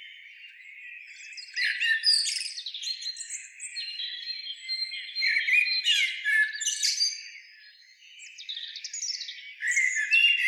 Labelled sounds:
Common Blackbird (Turdus merula)
- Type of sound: song